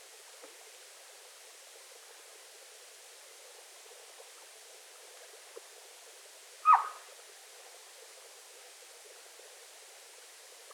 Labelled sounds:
Boreal Owl (Aegolius funereus)
- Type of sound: call